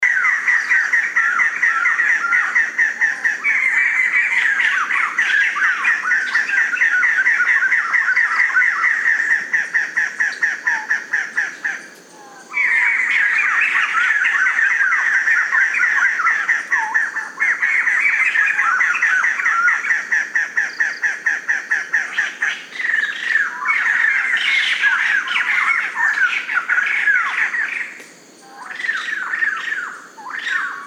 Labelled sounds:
White-crested Laughingthrush (Garrulax leucolophus)
- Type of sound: call, song
- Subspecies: diardi
- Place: Cát Tiên National Park, Tân Phú, Dong Nai, Vietnam
- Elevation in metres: 140
- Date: 2014-03-14 18:05
- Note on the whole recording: Large group approx dusk